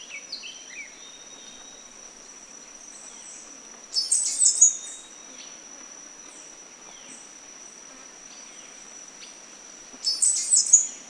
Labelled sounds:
Sooty Grassquit (Asemospiza fuliginosa)
- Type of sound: canto